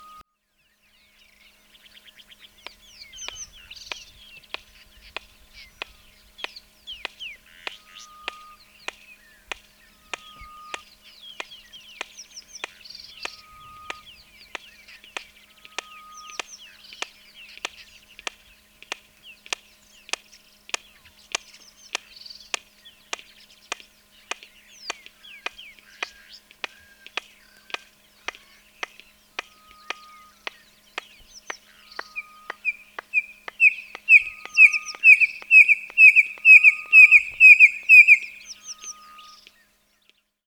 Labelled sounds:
Red-crested Korhaan (Lophotis ruficrista)
- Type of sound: song
- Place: Kruger Park, Ehlanzeni, Mpumalanga, South Africa
- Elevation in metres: 260
- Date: 2017-12-09 09:00